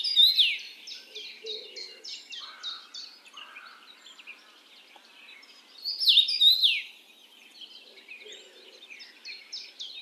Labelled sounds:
Common Rosefinch (Carpodacus erythrinus)
- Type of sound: song